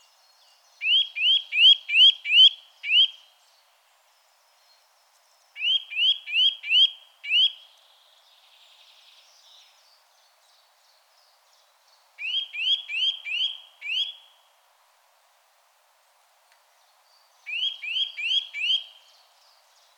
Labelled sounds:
Eurasian Nuthatch (Sitta europaea)
- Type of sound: song
- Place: Rochefort-en-Yvelines, Yvelines, Île-de-France, France
- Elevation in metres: 140
- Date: 2014-04-05 12:30